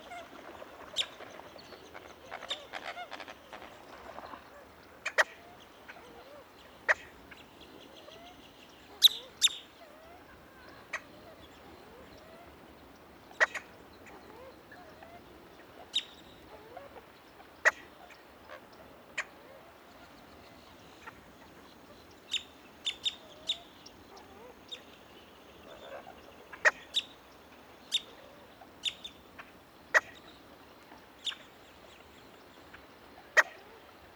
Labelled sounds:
Boat-tailed Grackle (Quiscalus major)